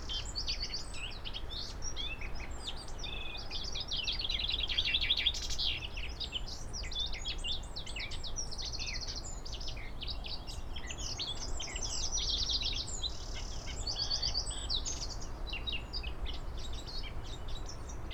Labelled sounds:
Common Chaffinch (Fringilla coelebs)